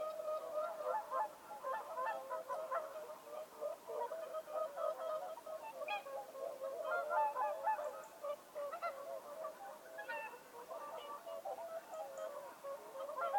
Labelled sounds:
Whooper Swan (Cygnus cygnus)